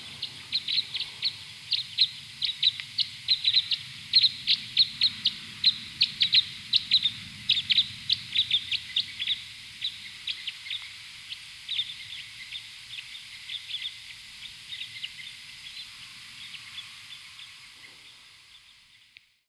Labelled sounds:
Red Crossbill (Loxia curvirostra)
- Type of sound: flight call